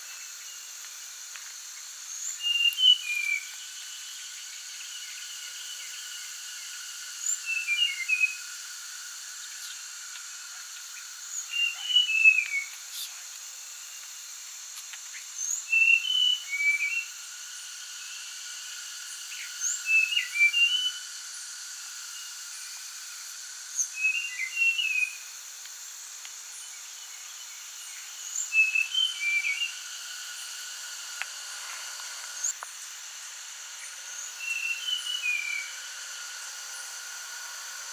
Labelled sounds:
Sulawesi Blue Flycatcher (Cyornis omissus)
- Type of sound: call